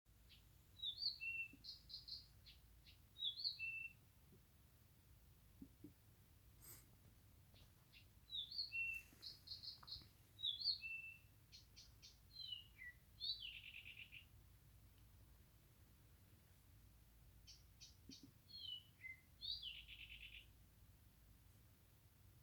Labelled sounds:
Blyth's Reed Warbler (Acrocephalus dumetorum)
- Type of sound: song
- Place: Bolstad kyrka, Mellerud Municipality, Västra Götalands län, Sweden
- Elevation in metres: 50
- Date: 2018-07-02 00:50